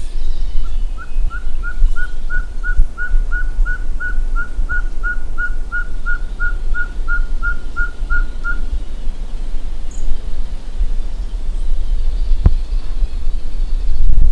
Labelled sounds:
Andean Pygmy Owl (Glaucidium jardinii)
- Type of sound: song